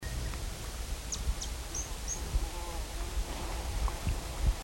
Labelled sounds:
Shining Sunbeam (Aglaeactis cupripennis)
- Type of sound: song
- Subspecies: cupripennis
- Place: El Bosque, Reserva Zona Alta Rio Quindio, Quindio, Colombia
- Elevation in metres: 3300
- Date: 1998-11-21